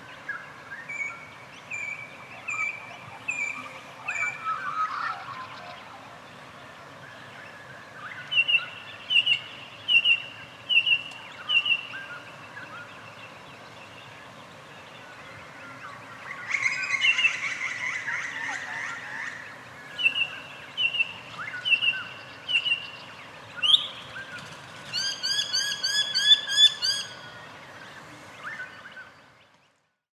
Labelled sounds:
Noisy Miner (Manorina melanocephala)
- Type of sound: dawn song